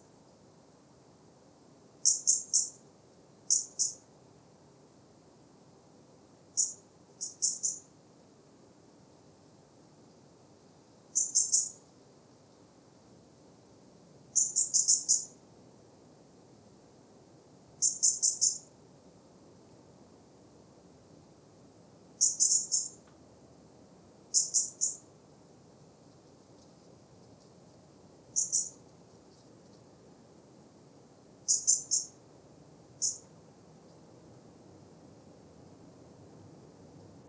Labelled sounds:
European Robin (Erithacus rubecula)
- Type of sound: call